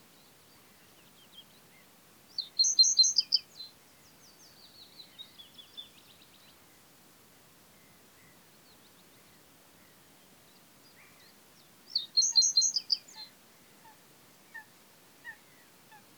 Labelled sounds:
Common Reed Bunting (Emberiza schoeniclus)
- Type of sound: song